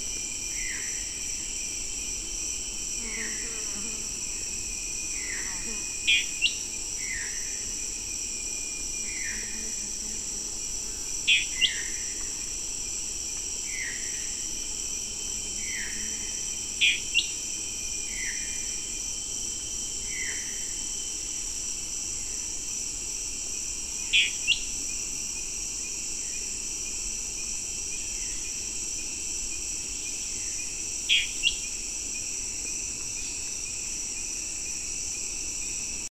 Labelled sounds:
Dwarf Tyrant-Manakin (Tyranneutes stolzmanni)
- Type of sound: song